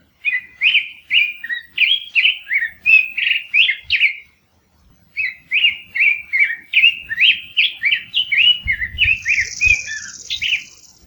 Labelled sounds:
Black-headed Grosbeak (Pheucticus melanocephalus)
- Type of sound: song
- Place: San Matías Tlalancaleca, Puebla, Mexico
- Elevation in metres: 2300
- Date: 2019-03-27 08:30
- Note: very sweet and loud song of a "Pheucticus melanocephalus" bird during the morning 8:30 AM